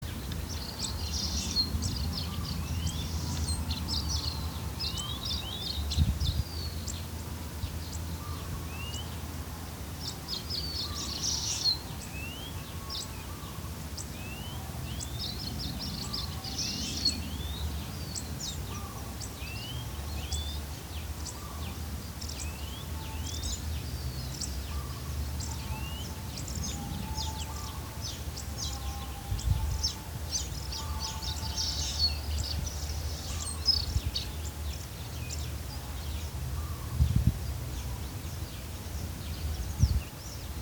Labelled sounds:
Asian Golden Weaver (Ploceus hypoxanthus)
- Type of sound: song
- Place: Tambon Khu Bang Luang, Amphoe Lat Lum Kaeo, Chang Wat Pathum Thani, Thailand
- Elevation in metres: 0
- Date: 2018-02-09 12:00
- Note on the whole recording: Accelerating call, heard from shrub in wetland near paddyfield